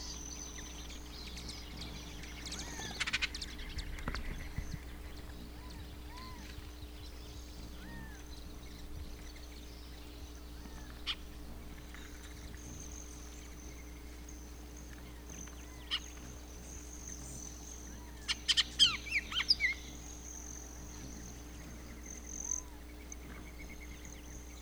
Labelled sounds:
Bullock's Oriole (Icterus bullockii)